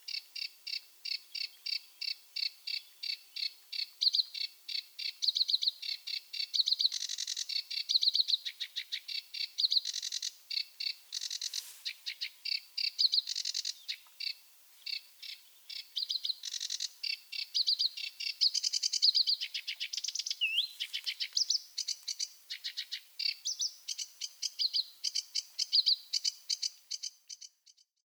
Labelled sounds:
Sedge Warbler (Acrocephalus schoenobaenus)
- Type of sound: song